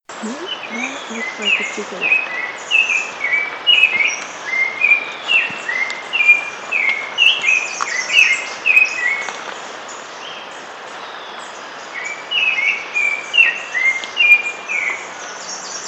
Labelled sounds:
Pale-vented Thrush (Turdus obsoletus)
- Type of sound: song
- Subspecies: parambanus
- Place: Milpe, Pichincha, Ecuador
- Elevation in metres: 1100
- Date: 2010-11-12 8:00